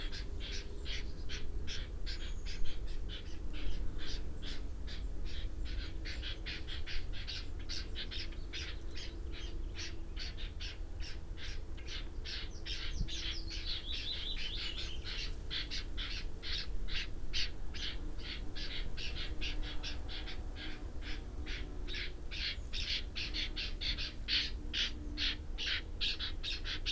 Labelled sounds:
Red-legged Partridge (Alectoris rufa)
- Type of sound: call
- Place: Ryedale District (near West Lutton), North Yorkshire, England, United Kingdom
- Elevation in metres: 100
- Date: 2011-04-20 16:03